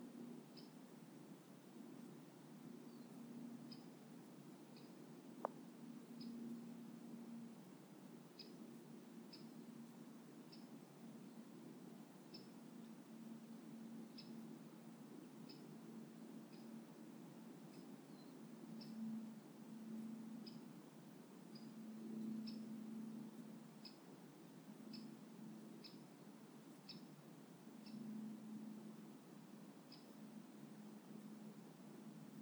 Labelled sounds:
Great Spotted Woodpecker (Dendrocopos major)
- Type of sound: alarm call